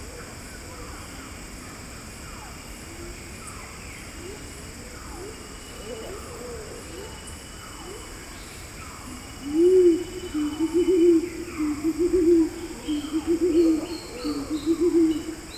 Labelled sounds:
Zoe's Imperial Pigeon (Ducula zoeae)
- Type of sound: song